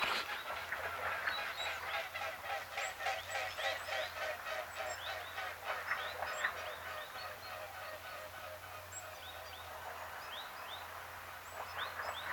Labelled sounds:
Mute Swan (Cygnus olor)
- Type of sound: wingbeat
- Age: adult
- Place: Poljana Čička, Grad Velika Gorica, Zagrebačka županija, Croatia
- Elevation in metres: 100
- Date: 2024-02-01 09:00